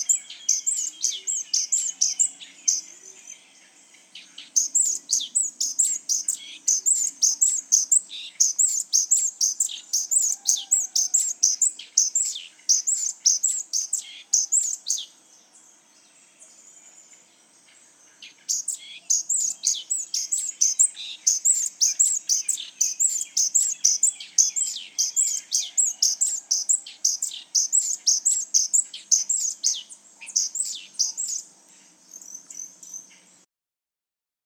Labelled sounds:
Seychelles Sunbird (Cinnyris dussumieri)
- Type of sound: song